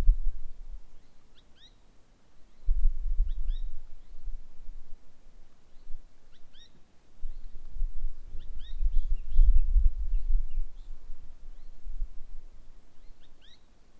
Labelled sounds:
Azara's Spinetail (Synallaxis azarae)